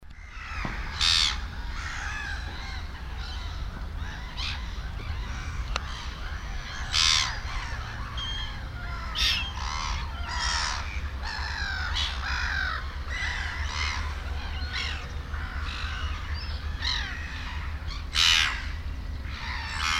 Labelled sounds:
Black-headed Gull (Chroicocephalus ridibundus)
- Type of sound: call
- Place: Plaiaundi, Irun, Gipuzkoa, Euskadi, Spain
- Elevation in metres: 0
- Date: 2020-01-23 13:40